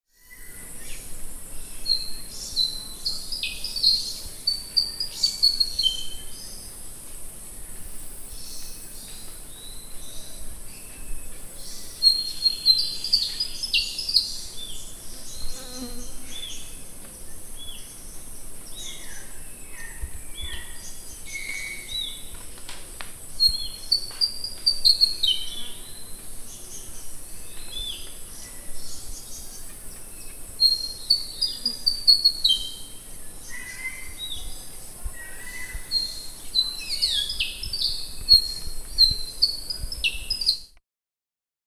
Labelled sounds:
Willie Wagtail (Rhipidura leucophrys)
- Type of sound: call
- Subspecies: melaleuca
- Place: New Georgia Group, Western Province, Solomon Islands
- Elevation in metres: 20
- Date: 2017-11-08 09:00